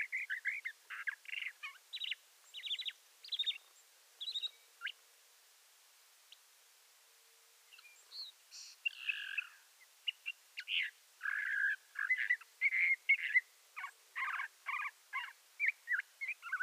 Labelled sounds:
Northern Mockingbird (Mimus polyglottos)
- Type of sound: song